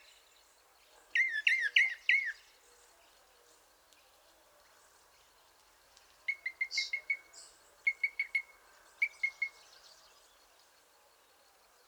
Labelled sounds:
Northern Mockingbird (Mimus polyglottos)